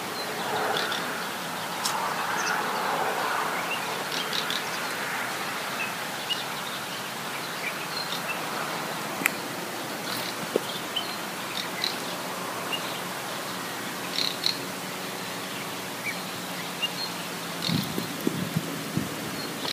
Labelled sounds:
Eversmann's Redstart (Phoenicurus erythronotus)
- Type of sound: call
- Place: Al Sila Park, United Arab Emirates
- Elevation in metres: 10
- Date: 2016-11-11 12:00